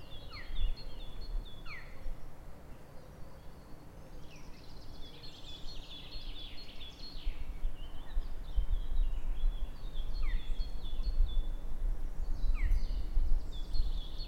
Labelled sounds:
Black Woodpecker (Dryocopus martius)